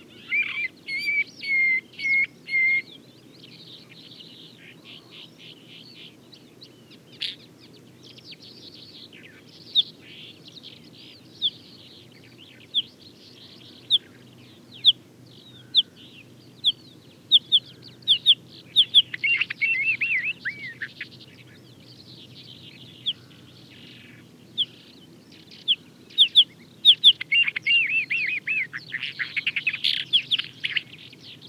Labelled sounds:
Isabelline Wheatear (Oenanthe isabellina)
- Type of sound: song